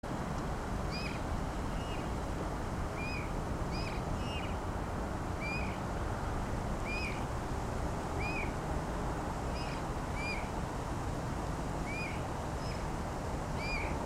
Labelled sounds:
Eurasian Bullfinch (Pyrrhula pyrrhula)
- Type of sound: begging call
- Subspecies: pyrrhula
- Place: Botanicheskiy sad (near Cheboksary), Gorod Cheboksary, Chuvashia Republic, Russian Federation
- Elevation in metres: 180
- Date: 2019-06-26 08:00